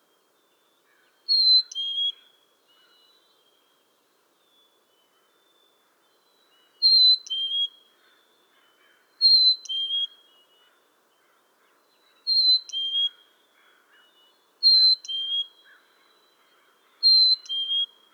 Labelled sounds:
Black-capped Chickadee (Poecile atricapillus)
- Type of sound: song